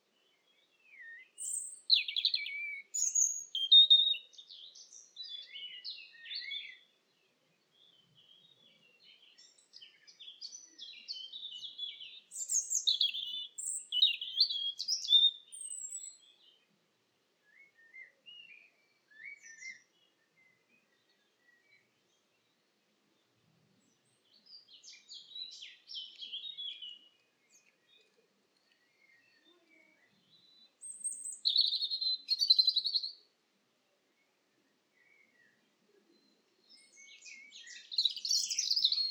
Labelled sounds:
European Robin (Erithacus rubecula)
- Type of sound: song